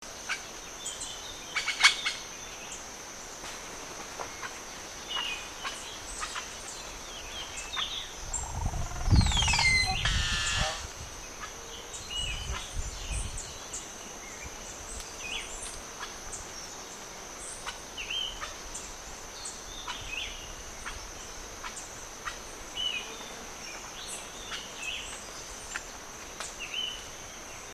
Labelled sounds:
Crested Oropendola (Psarocolius decumanus)
- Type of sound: call, song
- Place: between Minca and RNA El Dorado, Sierra de Santa Marta, Magdalena, Colombia
- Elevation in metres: 1400
- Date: 2010-02-09 08:30
- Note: at colony